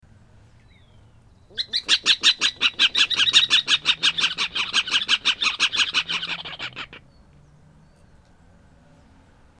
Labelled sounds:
Ecuadorian Rail (Rallus aequatorialis)
- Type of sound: song
- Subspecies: aequatorialis
- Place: Lago San Pablo, Otavalo, Imbabura, Ecuador
- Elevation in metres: 2600
- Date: 2011-02-26 07:00
- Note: song duet from a pair of birds in response to playback